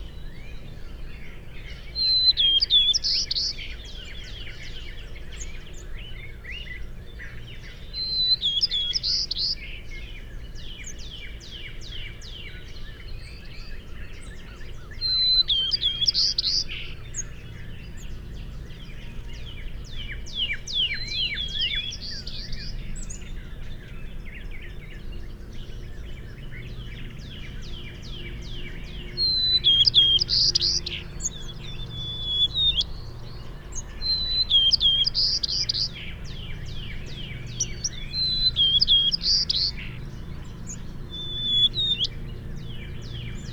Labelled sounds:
White-crowned Sparrow (Zonotrichia leucophrys)
- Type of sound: song